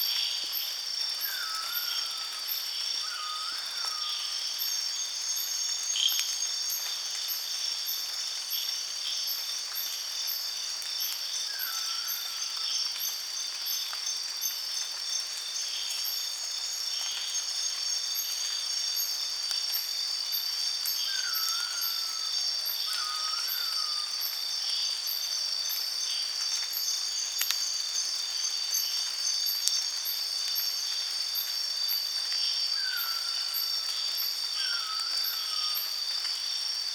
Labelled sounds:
Sri Lanka Bay Owl (Phodilus assimilis)
- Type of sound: call
- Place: Inchathotty, Kerala, India
- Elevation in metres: 60
- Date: 2016-06-13 21:30